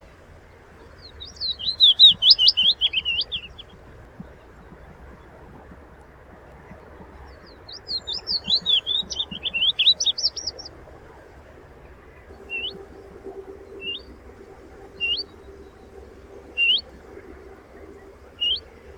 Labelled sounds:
Willow Warbler (Phylloscopus trochilus)
- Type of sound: call, song
- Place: Orbetello lagoon, Orbetello, Italy
- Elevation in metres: 0
- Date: 2010-03-27 07:00